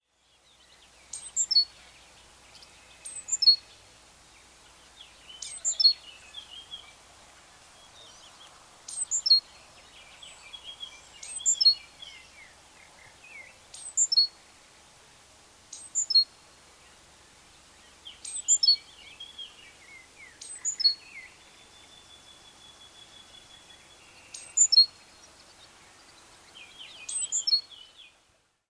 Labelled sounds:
Great Tit (Parus major)
- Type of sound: anxiety, call
- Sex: male
- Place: Torano, TE, Italy
- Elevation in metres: 190
- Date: 2018-04-24 18:30